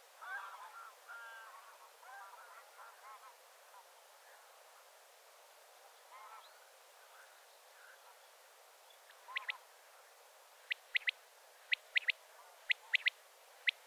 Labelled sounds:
Common Quail (Coturnix coturnix)
- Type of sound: song